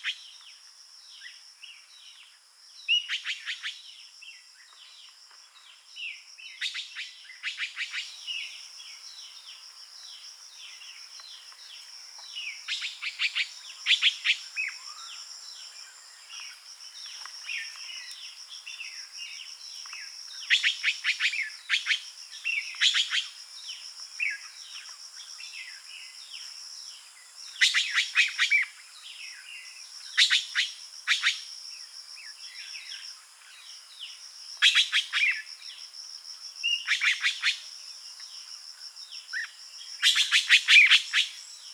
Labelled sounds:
Red-billed Blue Magpie (Urocissa erythroryncha)
- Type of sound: call